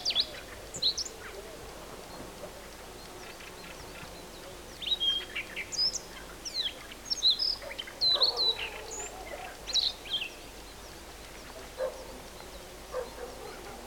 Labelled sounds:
Siberian Rubythroat (Calliope calliope)
- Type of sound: song